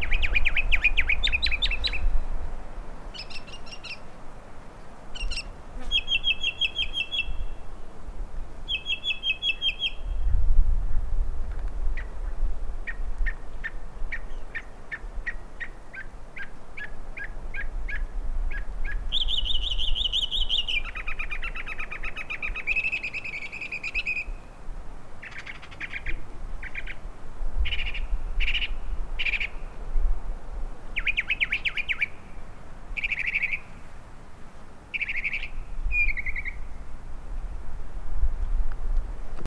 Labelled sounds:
Northern Mockingbird (Mimus polyglottos)
- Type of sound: song